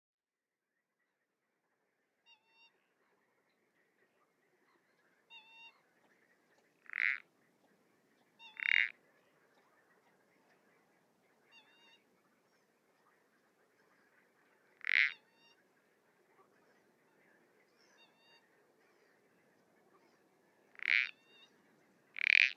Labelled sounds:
Parsley Frog (Pelodytes punctatus)
- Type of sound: advertisement call
- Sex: male
- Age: adult
- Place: Daviaud - Guimard, France
- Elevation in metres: 0
- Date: 2023-04-25 23:00